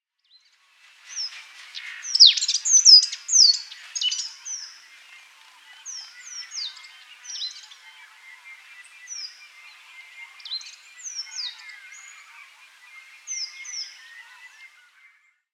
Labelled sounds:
Chestnut-rumped Thornbill (Acanthiza uropygialis)
- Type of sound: call, song
- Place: Bowra Station, near Cunnamulla, Queensland, Australia
- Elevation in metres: 200
- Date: 2015-10-14 10:00